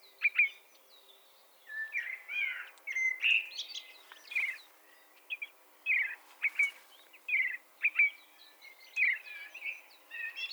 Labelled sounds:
Common Blackbird (Turdus merula)
- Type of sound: song